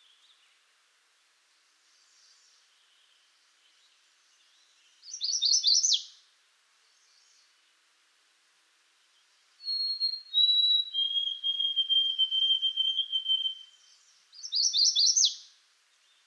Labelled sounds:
Magnolia Warbler (Setophaga magnolia)
- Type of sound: song